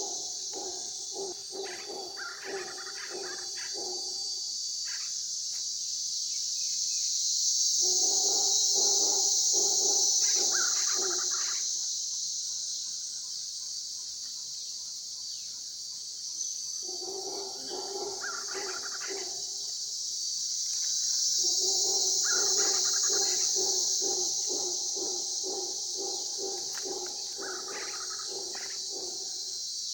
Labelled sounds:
Black-crowned Antshrike (Thamnophilus atrinucha)
- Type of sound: call